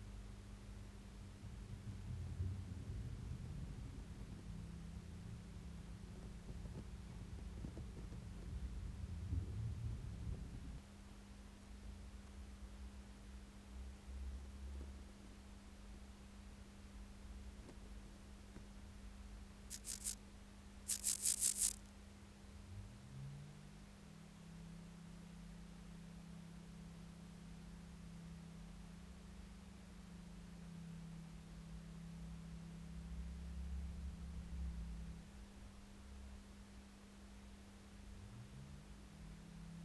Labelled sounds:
Heath Grasshopper (Chorthippus vagans)
- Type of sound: calling song